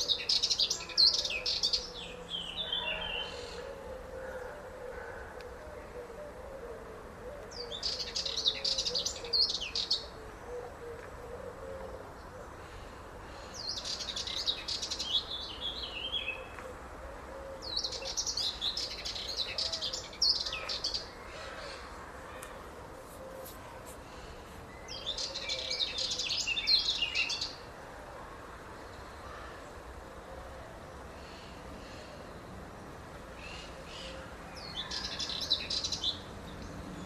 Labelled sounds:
Sardinian Warbler (Curruca melanocephala)
- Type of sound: song